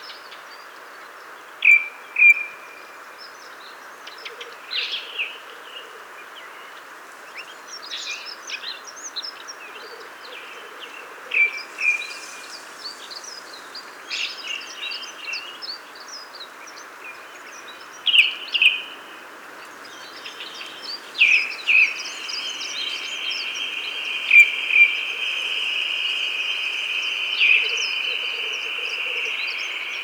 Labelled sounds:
Ring Ouzel (Turdus torquatus)
- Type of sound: song